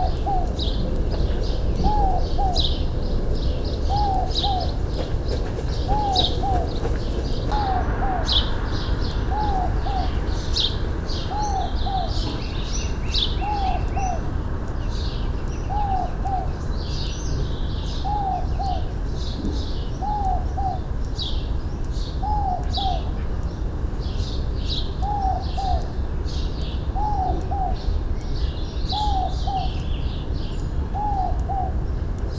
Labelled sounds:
Inca Dove (Columbina inca)
- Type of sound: song